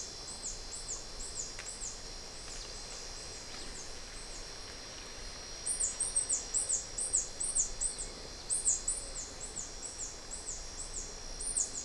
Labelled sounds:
White-chinned Sapphire (Chlorestes cyanus)
- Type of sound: song